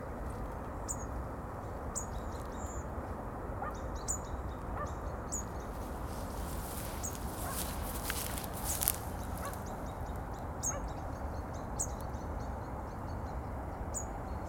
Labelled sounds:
European Robin (Erithacus rubecula)
- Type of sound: call
- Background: Redwing (Turdus iliacus)
- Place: Fleury-sur-Orne, Calvados, Normandie, France
- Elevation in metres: 10
- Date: 2020-11-26 09:00